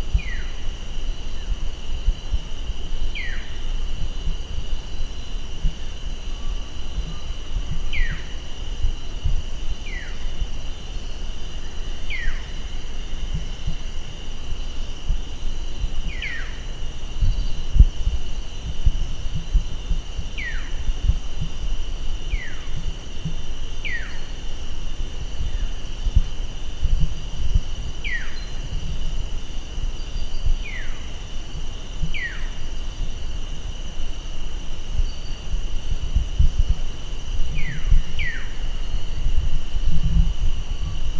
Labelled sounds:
Buff-throated Woodcreeper (Xiphorhynchus guttatus)
- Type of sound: call